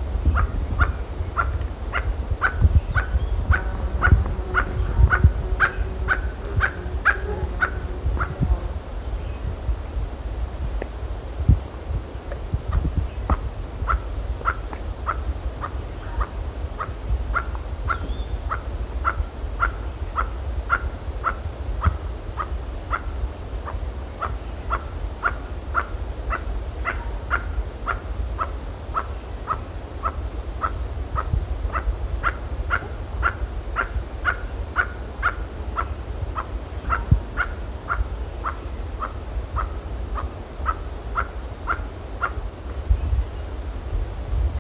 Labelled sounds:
Black-throated Toucanet (Aulacorhynchus atrogularis)
- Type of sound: song